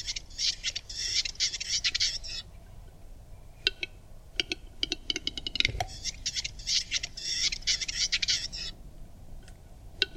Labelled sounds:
Western Capercaillie (Tetrao urogallus)
- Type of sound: song